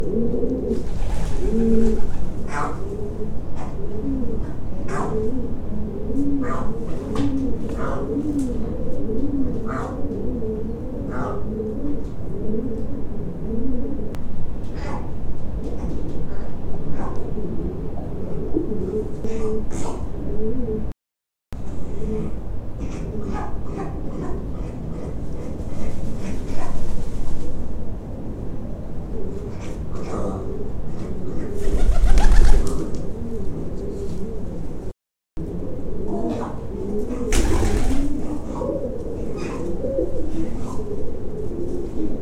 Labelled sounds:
Northern Bald Ibis (Geronticus eremita)
- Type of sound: call
- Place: playa de Conil de la Frontera), Cádiz, Andalucía, Spain
- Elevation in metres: 20
- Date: 2017-03-02 00:00